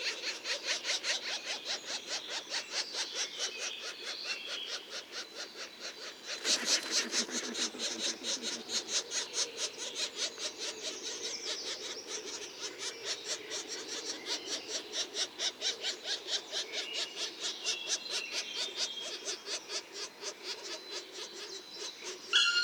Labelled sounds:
Black Woodpecker (Dryocopus martius)